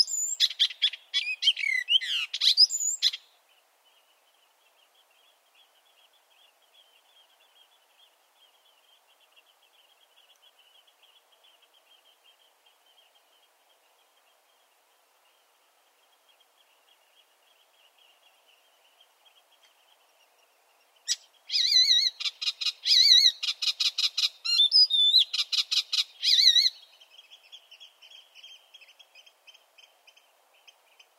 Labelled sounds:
Icterine Warbler (Hippolais icterina)
- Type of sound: song